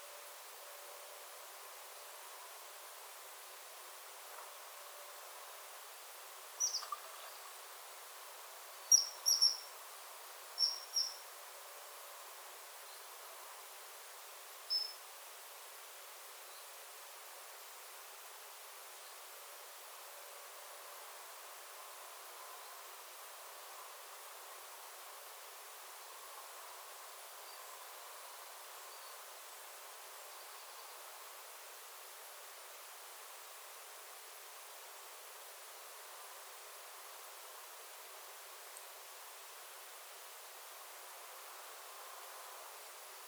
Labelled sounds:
Common Kingfisher (Alcedo atthis)
- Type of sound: flight call, song
- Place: Bobingen / Schwettinger -in Bayern, Germany
- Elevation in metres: 516
- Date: 2018-07-11